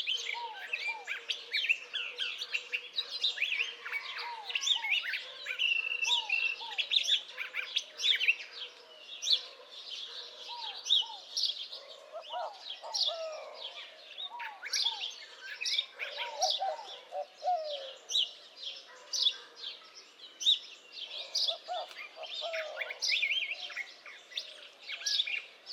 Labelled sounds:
Inca Dove (Columbina inca)